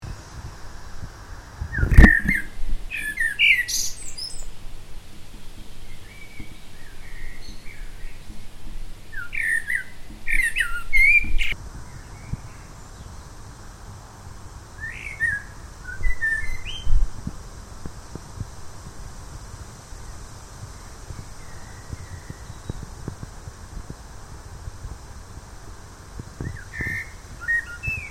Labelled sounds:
Common Blackbird (Turdus merula)
- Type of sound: song
- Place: Georg-August-Universität Göttingen, northern campus, faculty of forest sciences and ecology, Göttingen, Niedersachsen, Germany
- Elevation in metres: 200
- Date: 2018-05-18 07:00
- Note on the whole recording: Same male as XC416107 ,continuation of the first cut